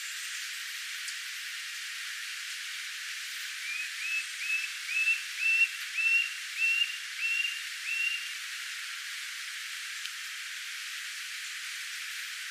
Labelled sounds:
Coppery-chested Jacamar (Galbula pastazae)
- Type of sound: song
- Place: Copalinga Lodge (Zamora - Zamora Chinchipe), Ecuador
- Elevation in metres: 950
- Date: 2015-01-01 17:00